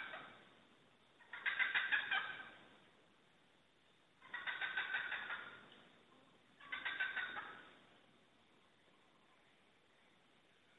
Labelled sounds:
Red-throated Caracara (Ibycter americanus)
- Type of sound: song